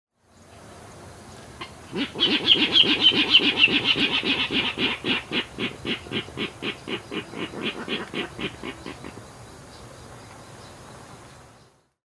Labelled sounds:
Virginia Rail (Rallus limicola)
- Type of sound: call
- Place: Otay Lakes, San Diego Co., California, United States
- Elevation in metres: 140
- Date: 2020-09-06 08:36